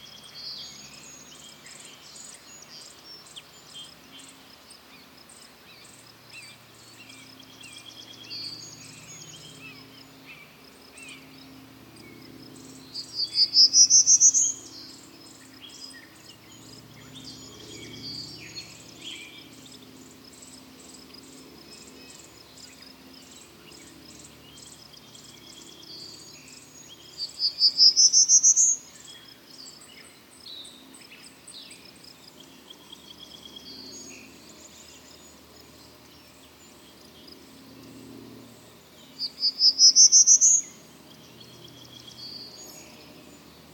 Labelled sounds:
Prairie Warbler (Setophaga discolor)
- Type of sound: song